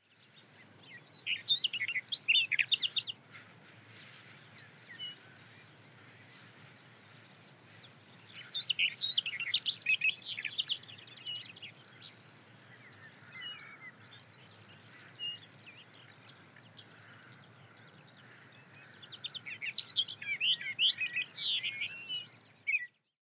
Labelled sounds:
Barred Warbler (Curruca nisoria)
- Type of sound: song